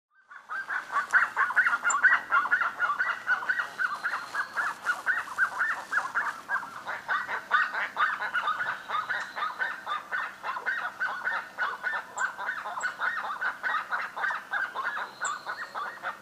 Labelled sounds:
Andean Guan (Penelope montagnii)
- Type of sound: Call
- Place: Parque Nacional Natural Chingaza, Cundinamarca, Colombia
- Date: 2021-11-25 06:30